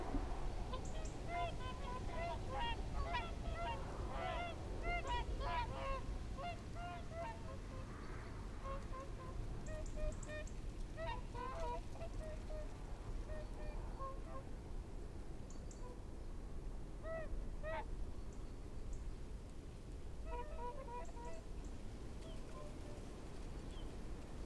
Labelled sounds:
Whooper Swan (Cygnus cygnus)
- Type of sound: flight call
- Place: Ryedale District (near West Lutton), North Yorkshire, England, United Kingdom
- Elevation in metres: 100
- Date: 2015-11-17 07:58
- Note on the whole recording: Whooper swan calls ... not filtered ... parabolic ... traffic noise ... 35 birds came over skimming the tree tops